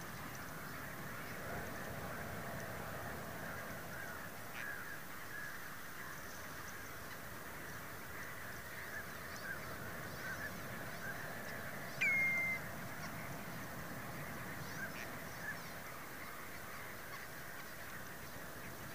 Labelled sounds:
Northern Pintail (Anas acuta)